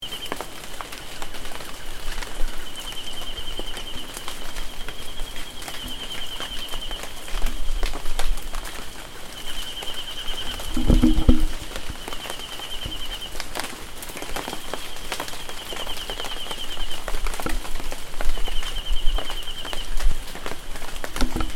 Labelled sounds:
Bar-crested Antshrike (Thamnophilus multistriatus)
- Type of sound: song
- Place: Heliconia, Antioquia, Colombia
- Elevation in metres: 1900
- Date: 2017-06-28 07:30
- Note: Heard in forest interior probably from understory, not seen. Recording distance was 20 meters or more